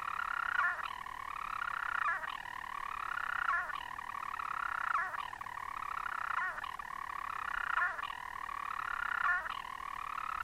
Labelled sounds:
European Storm Petrel (Hydrobates pelagicus)
- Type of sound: song